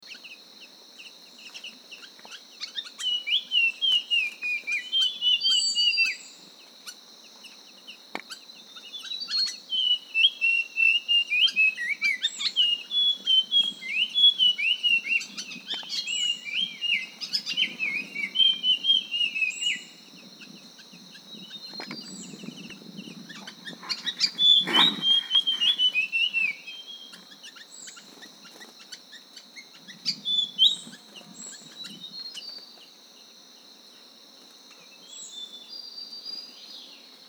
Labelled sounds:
Streak-breasted Fantail (Rhipidura dedemi)
- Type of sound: call, song
- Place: Seram: Trans Seram Highway, top of pass, Indonesia
- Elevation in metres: 1200
- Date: 2012-08-25 10:15
- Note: Probably same birds as on XC127357